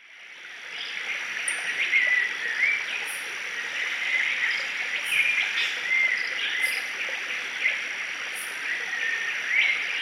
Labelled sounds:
Abbott's Babbler (Malacocincla abbotti)
- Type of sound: song
- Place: KM 16-18, Kaengkrachan NP, Thailand
- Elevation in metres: 380
- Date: 2014-12-04 08:00